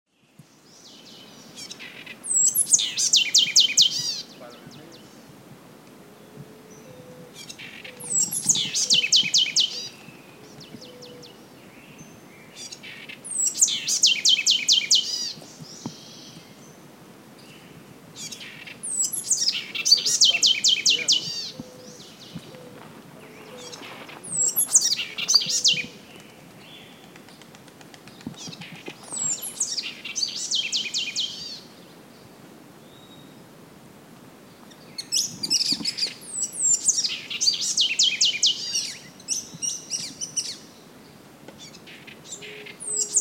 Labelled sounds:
House Wren (Troglodytes aedon)
- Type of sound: song
- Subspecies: albicans
- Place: Reserva Natural La Ceiba (Zapotillo - Loja) Malvas, Ecuador
- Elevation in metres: 260
- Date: 2015-02-20 06:30
- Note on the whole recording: Malvas - Sampling Point 1